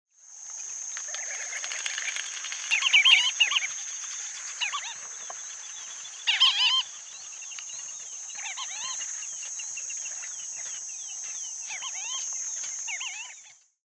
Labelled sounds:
Namaqua Sandgrouse (Pterocles namaqua)
- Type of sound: call
- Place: Etosha National Park, east side, Namibia
- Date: 2016-11-16 8:00